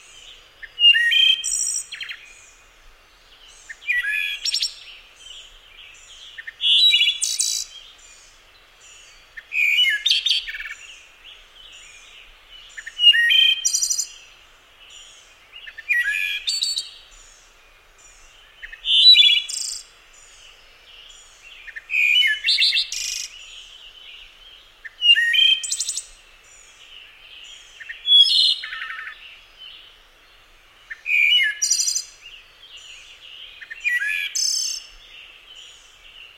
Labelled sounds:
Wood Thrush (Hylocichla mustelina)
- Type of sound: song